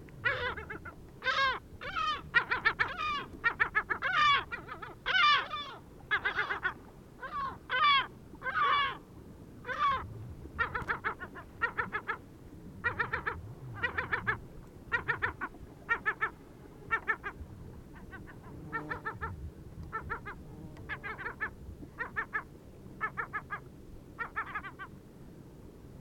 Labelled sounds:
Lesser Black-backed Gull (Larus fuscus)
- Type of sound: alarm calls of flying birds